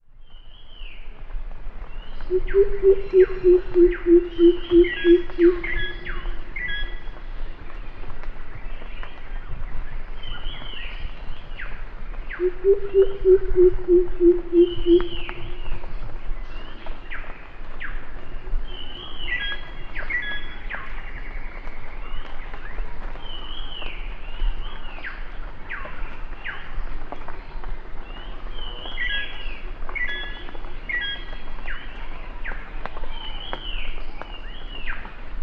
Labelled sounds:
Greater Coucal (Centropus sinensis)
- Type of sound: song
- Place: Kaeng Krachan National Park, KM 7-12, Phetchaburi, Thailand
- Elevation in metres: 340
- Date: 2014-04-05 06:45